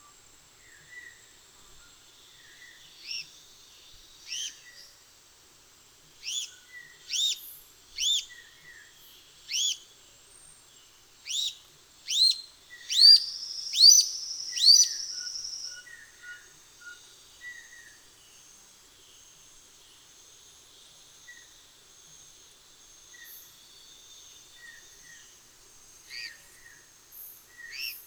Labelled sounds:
Orange-eyed Flatbill (Tolmomyias traylori)
- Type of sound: song